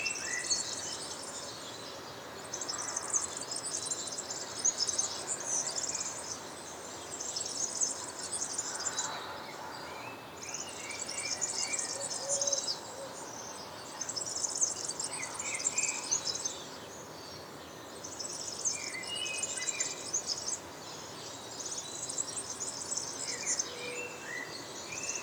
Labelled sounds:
European Serin (Serinus serinus)
- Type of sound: song